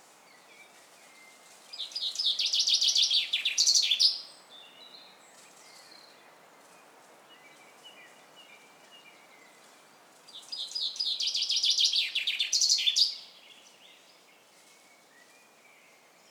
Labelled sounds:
Common Chaffinch (Fringilla coelebs)